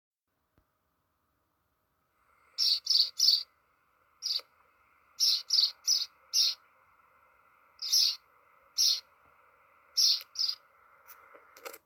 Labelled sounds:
House Sparrow (Passer domesticus)
- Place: Lautaro, Cautín, Araucanía, Chile
- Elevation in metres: 240
- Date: 2021-09-13 13:00
- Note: no se modifico el audio se observo en el patio de una casa comportamiento en grupo un poco alterado plumaje normal no se conoce el sexo